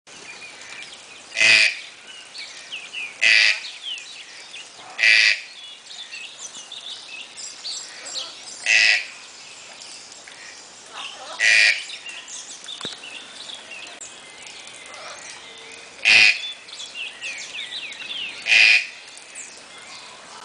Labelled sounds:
Green-billed Toucan (Ramphastos dicolorus)
- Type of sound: Song
- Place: Parque Municipal Morro do Boa Vista, Brazil
- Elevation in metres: 12
- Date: 2009-11-28 10:43